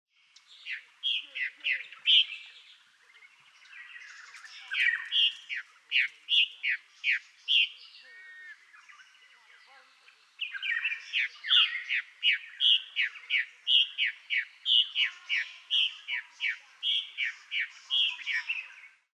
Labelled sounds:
Rüppell's Robin-Chat (Cossypha semirufa)
- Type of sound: call
- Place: Harenna Forest, Ethiopia
- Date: 2015-12-12 8:00